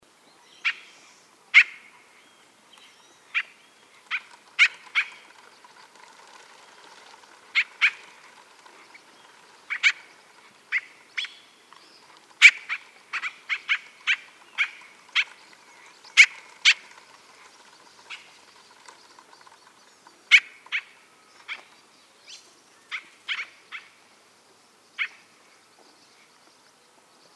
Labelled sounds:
Scarlet-throated Tanager (Compsothraupis loricata)
- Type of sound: call
- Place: Jeremoabo, Brazil
- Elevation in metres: 300
- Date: 2001-11-18 05:51